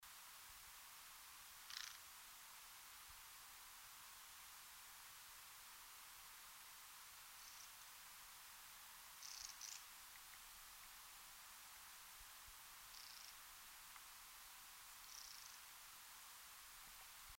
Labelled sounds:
Mistle Thrush (Turdus viscivorus)
- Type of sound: call
- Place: Ammersee-Ammer River mouth trails, Oberbayern, Bayern, Germany
- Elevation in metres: 550
- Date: 2017-01-27 14:00